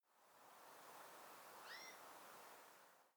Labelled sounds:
Fieldfare (Turdus pilaris)
- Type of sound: alarm call
- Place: Arnhem, Arnhem, Gelderland, Netherlands
- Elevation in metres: 10
- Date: 2016-11-23 06:59
- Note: I think this might be a Fieldfare.. anyone?